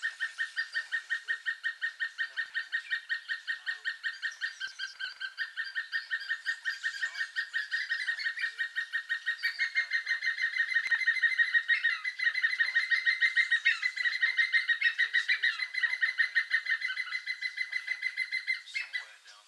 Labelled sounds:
Hemprich's Hornbill (Lophoceros hemprichii)
- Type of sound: duet, song
- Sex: female, male
- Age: adult
- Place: Island Camp, Lake Baringo, Baringo County, Kenya
- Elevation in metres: 1000
- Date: 2015-11-12 12:17
- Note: 2 birds calling from top of trees on island in Lake Baringo. Bobbing and raising tails when calling. Recording extracted from camera video. High pass filters applied to reduce background noise using Audacity